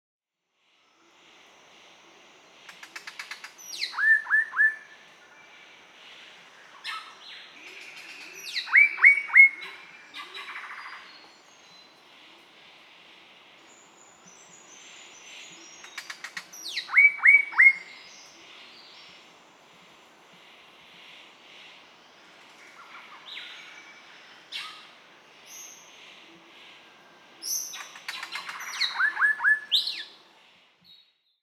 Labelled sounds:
Bower's Shrikethrush (Colluricincla boweri)
- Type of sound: song
- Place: Tully Falls National Park, Queensland, Australia
- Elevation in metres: 900
- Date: 2020-01-21 09:00